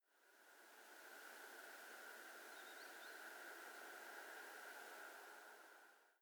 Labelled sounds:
Green Sandpiper (Tringa ochropus)
- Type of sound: flight call
- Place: Tychy Hetmańska (near Tychy), Tychy, śląskie, Poland
- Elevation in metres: 260
- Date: 2019-08-26 00:38